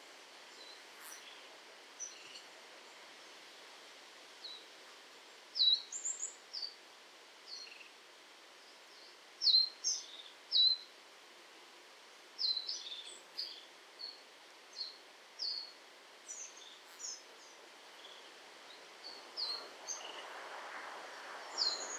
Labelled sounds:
Coal Tit (Periparus ater)
- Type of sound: call